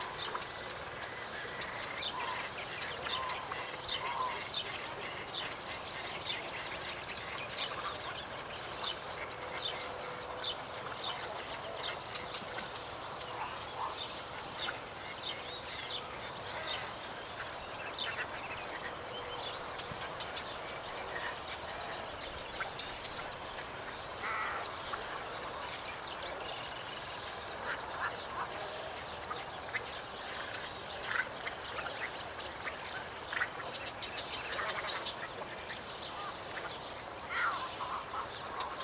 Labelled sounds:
Western Olivaceous Warbler (Iduna opaca)
- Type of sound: call, song
- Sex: female, male
- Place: charca de diego puertas, los palacios, sevilla, andalucía, Spain
- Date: 2015-05-20
- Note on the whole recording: Pareja. Este lugar por su tarajal en contacto con espacios abiertos tiene un hábitat óptimo para la especie y allí alcanza grandes densidades. Esta charca fue causada por unas estracciones de grava que pusieron al descubierto una surgencia de agua. El lugar, posteriormente, fue colonizado por un gran tarajal y se formó una colonia de ardéidos, sobre todo Bubulcu Ibis, Nicticorax Nicticorax y Egretta Garzetta. Antaño la charca estaba rodeada de olivares y viñedos donde habitaba una gran población de Cercotrichas Galactotes, pero hoy día esos cultivos han sido sustituídos por algodón sobre todo. Además han aparecido casas y chalés en la zona dando como resultado una degradación del entorno